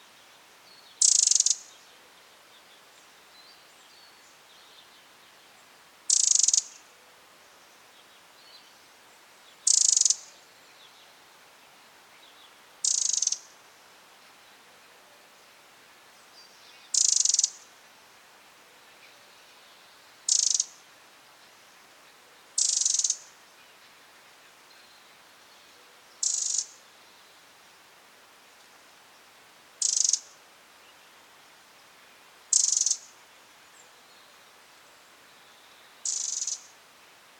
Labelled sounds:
Eurasian Wren (Troglodytes troglodytes)
- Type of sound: call
- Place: Great Britain (near Wallington), Greater London, England, United Kingdom
- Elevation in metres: 80
- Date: 2020-07-21 07:15
- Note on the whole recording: Unmodified. Recorded using Tascam DR-05x recorder and a Depusheng Shotgun Microphone from my suburban, South London garden